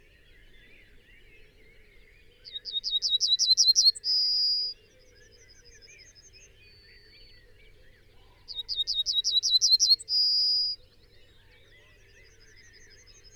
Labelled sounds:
Yellowhammer (Emberiza citrinella)
- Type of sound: song
- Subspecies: citrinella
- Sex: male
- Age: adult
- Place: Ryedale District, (near Helperthorpe), North Yorkshire, England, United Kingdom
- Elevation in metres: 80
- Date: 2020-05-08 04:40